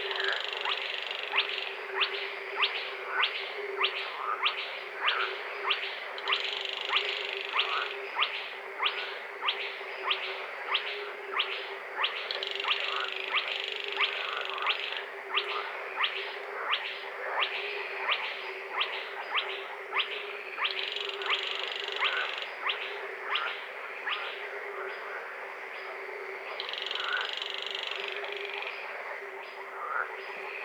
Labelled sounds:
Baillon's Crake (Zapornia pusilla)
- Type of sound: song